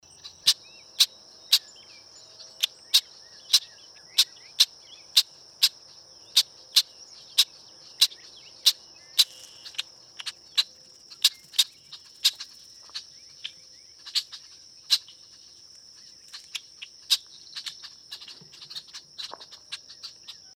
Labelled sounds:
Red-winged Blackbird (Agelaius phoeniceus)
- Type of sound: alarm call
- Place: Hisle Park, United States
- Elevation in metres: 300
- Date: 2016-07-10 10:00
- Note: Editing: None Equipment: Olympus WS-822 digital recorder with Wildtronics Mono amplified parabolic microphone